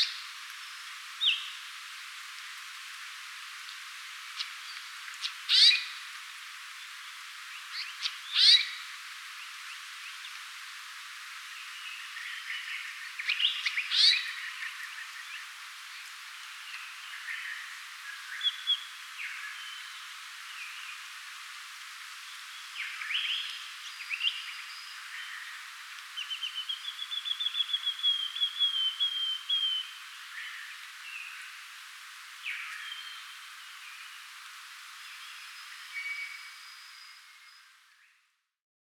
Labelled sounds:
Dusky Woodswallow (Artamus cyanopterus)
- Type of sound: call